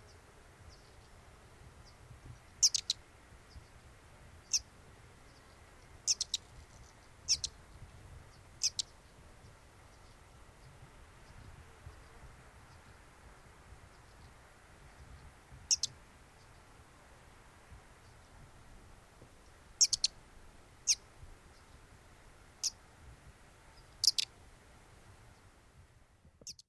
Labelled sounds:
Güldenstädt's Redstart (Phoenicurus erythrogastrus)
- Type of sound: call